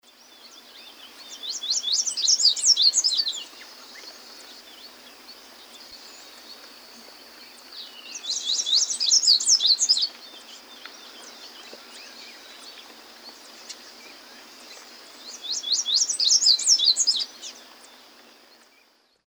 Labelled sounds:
Yellow-bellied Seedeater (Sporophila nigricollis)
- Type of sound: song
- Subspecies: olivacea
- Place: El Oro: upper Buenaventura reserve, Ecuador
- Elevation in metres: 1040